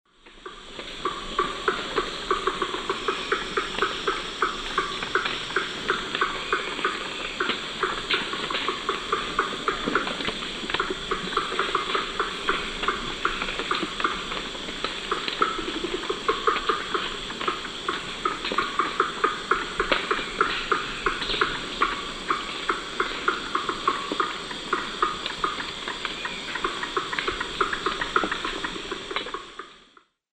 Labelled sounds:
Amazonian Motmot (Momotus momota)
- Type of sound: alarm call
- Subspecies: microstephanus
- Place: Sucumbíos: 'La Selva Jungle Lodge', n bank Río Napo, Ecuador
- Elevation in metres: 220